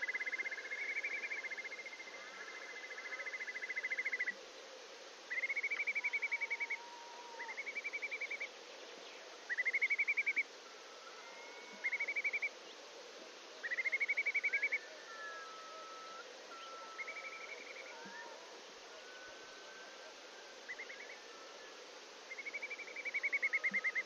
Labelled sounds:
Eurasian Whimbrel (Numenius phaeopus)